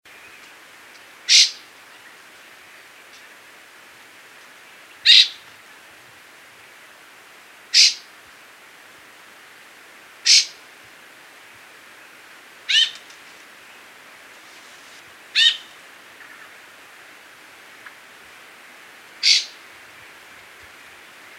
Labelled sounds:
Austral Thrush (Turdus falcklandii)
- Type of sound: call
- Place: Río Lenca, Parque Nacional Alerce Andino, Llanquihue, Los Lagos, Chile
- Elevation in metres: 150
- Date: 2020-02-27 19:50
- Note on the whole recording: DCB 802-7